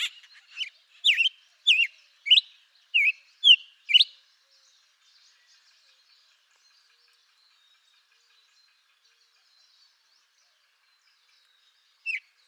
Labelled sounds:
Hepatic Tanager (Piranga hepatica)
- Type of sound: subsong